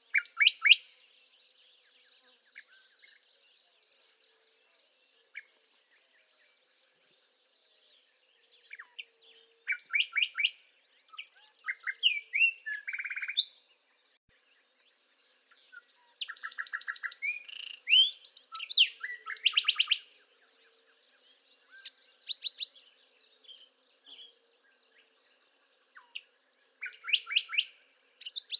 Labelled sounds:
Sinaloa Wren (Thryophilus sinaloa)
- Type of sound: song